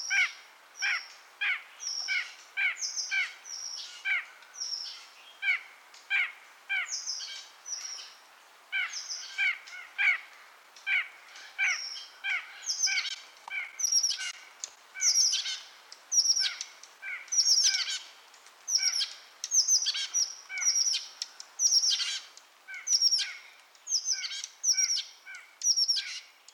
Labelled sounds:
White-breasted Nuthatch (Sitta carolinensis)
- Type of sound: call